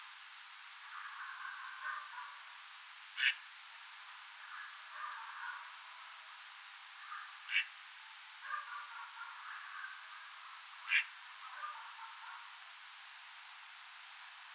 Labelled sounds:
Purple Heron (Ardea purpurea)
- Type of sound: flight call, nocturnal flight call
- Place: Aljarafe (near Sanlúcar la Mayor), Sevilla, Andalucía, Spain
- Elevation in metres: 140
- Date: 2023-03-29 01:10
- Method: in the hand